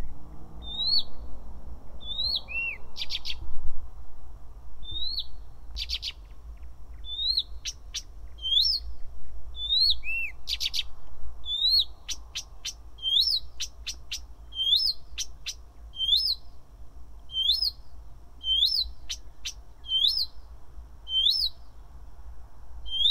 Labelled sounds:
Blyth's Reed Warbler (Acrocephalus dumetorum)